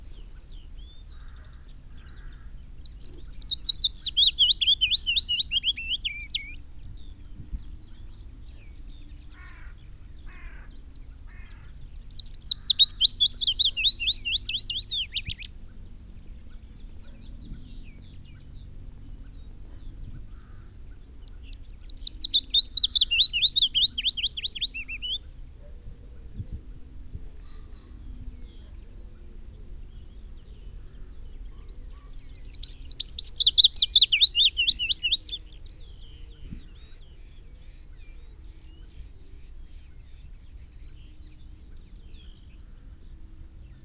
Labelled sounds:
Willow Warbler (Phylloscopus trochilus)
- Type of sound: song
- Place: Ryedale District (near West Lutton), North Yorkshire, England, United Kingdom
- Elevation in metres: 100
- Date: 2011-04-11 09:52